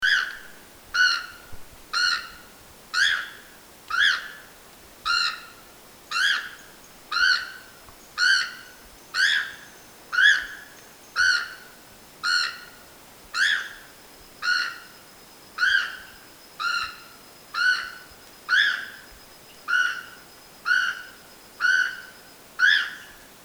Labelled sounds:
Choco Toucan (Ramphastos brevis)
- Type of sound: song
- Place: Reserva Natural río Ñambí, Vereda el Barro, Altaquer, Barbacoas, Nariño., Colombia
- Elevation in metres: 1400
- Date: 2017-08-01 10:00